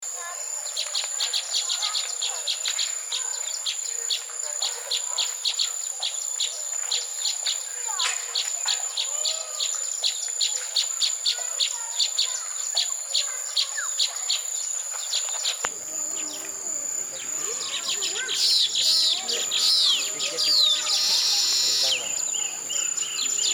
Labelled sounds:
Baya Weaver (Ploceus philippinus)
- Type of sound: call
- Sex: male
- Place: Dehradun, Dehradun, Uttarakhand, India
- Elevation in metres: 600
- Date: 2014-09-07 18:00
- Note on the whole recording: A group of males calling in proximity to their nesting colony amidst lantana bushes, located on the side of a busy road. The background noise (although loud) is not edited to indicate its high level in the area. The number of males was > 3